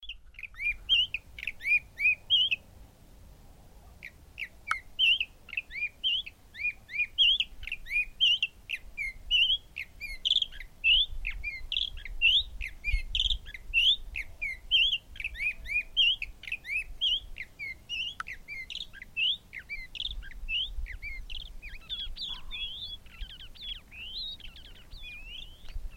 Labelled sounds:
Ant-eating Chat (Myrmecocichla formicivora)
- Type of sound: call
- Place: Graaff-Reinet, Eastern Cape, South Africa
- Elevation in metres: 800
- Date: 2014-09-06 10:00